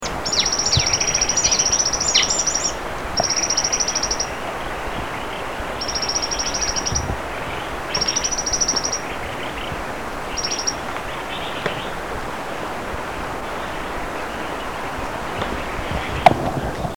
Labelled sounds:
Green-tailed Sunbird (Aethopyga nipalensis)
- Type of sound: song
- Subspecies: koelzi
- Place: Mawphlang, Shillong, Meghalaya, India
- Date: 1998-01-02